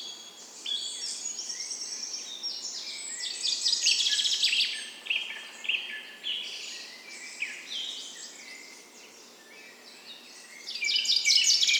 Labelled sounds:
Common Chaffinch (Fringilla coelebs)
- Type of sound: song